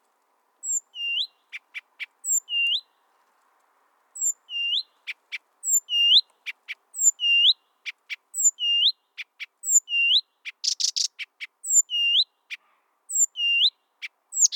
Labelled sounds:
Blyth's Reed Warbler (Acrocephalus dumetorum)
- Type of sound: song
- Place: Falu gruva, Sweden
- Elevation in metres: 140
- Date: 2017-06-23 01:08
- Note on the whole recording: Song from a bush in a wet area close to the mine. More of this bird is heard in XC377002. Traffic noise has been filtered